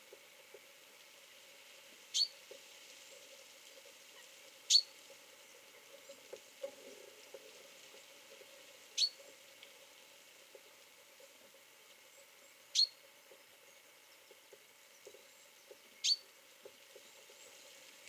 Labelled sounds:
Common Chaffinch (Fringilla coelebs)
- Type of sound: call
- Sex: male
- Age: adult
- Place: Tacumshin Lake (East End), County Wexford, Ireland
- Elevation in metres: 0
- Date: 2024-02-03 16:30